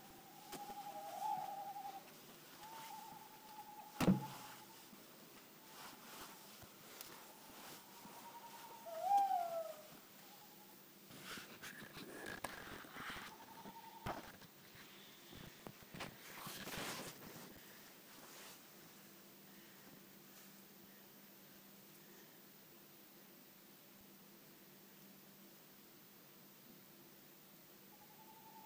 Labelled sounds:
Tawny Owl (Strix aluco)